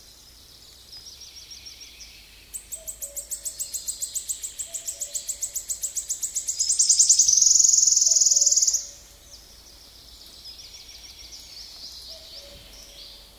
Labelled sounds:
Wood Warbler (Phylloscopus sibilatrix)
- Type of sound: song